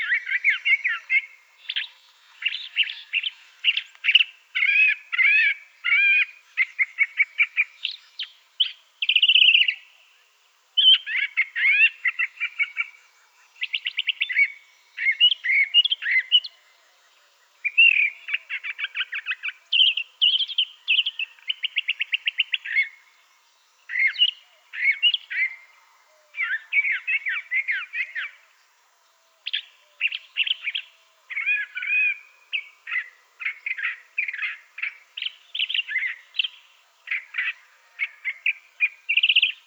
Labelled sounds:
Crissal Thrasher (Toxostoma crissale)
- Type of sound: song